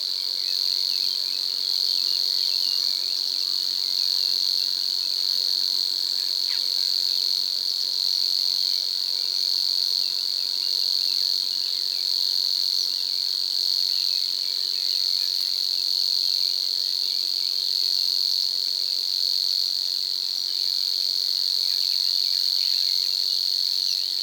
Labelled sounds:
Savi's Warbler (Locustella luscinioides)